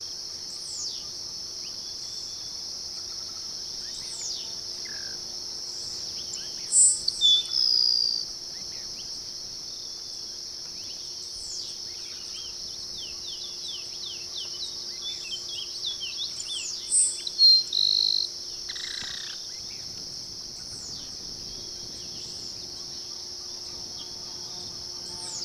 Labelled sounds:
Grassland Sparrow (Ammodramus humeralis)
- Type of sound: song
- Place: Reserva Natural La Montaña del Ocaso, Quimbaya, Quindío, Colombia
- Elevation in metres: 1000
- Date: 2013-01-09 08:00
- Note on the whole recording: Un individuo observado en potrero, en borde de camino cerca de barranco posado en arbusto. Grabado a una distancia de 15m